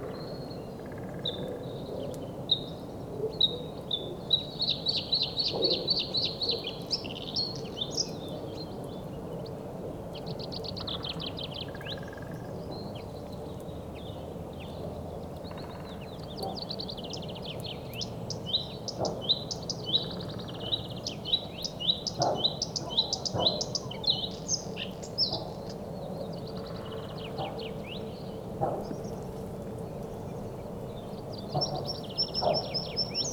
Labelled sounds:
Bluethroat (Luscinia svecica)
- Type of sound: song